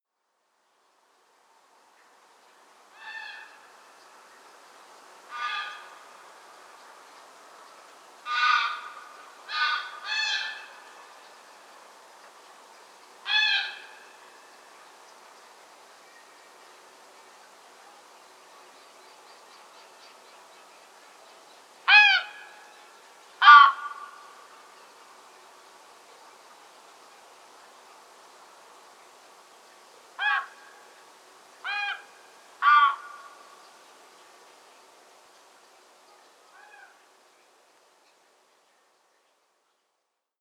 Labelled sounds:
Greylag Goose (Anser anser)
- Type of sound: flight call
- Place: Arnhem, Arnhem, Gelderland, Netherlands
- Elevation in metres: 10
- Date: 2018-09-26 01:15
- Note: two birds flying.. nice resonance